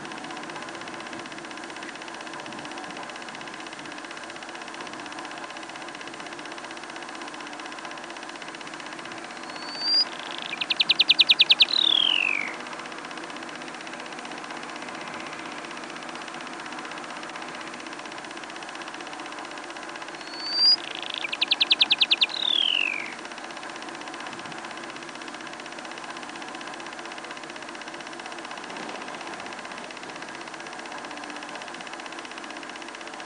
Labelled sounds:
African Rock Pipit (Anthus crenatus)
- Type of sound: song